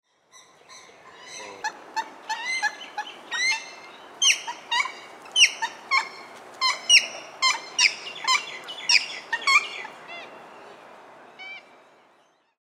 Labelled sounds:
Dusky Moorhen (Gallinula tenebrosa)
- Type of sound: call
- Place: Melbourne, Victoria, Australia
- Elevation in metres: 20
- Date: 2019-09-15 09:30
- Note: Calling while aggressively chasing another bird that swam too close